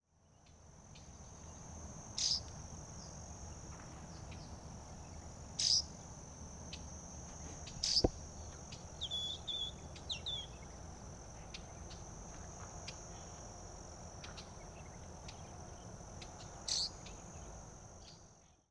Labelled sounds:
Bluethroat (Luscinia svecica)
- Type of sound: call, subsong
- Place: Ain al-Fayda, Abu Dhabi, United Arab Emirates
- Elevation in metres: 220
- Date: 2020-12-03 07:00
- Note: Scratchy call and a short snatch of song from one of several wintering birds calling and chasing each through through reeds and tamarisk bushes on edge of pool